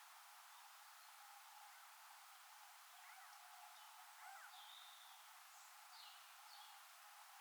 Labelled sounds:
Mediterranean Gull (Ichthyaetus melanocephalus)
- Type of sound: call, flight call, nocturnal flight call
- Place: Oldenburg, Niedersachsen, Germany
- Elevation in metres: 10
- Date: 2021-03-24 03:49
- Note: High pass filter 1khz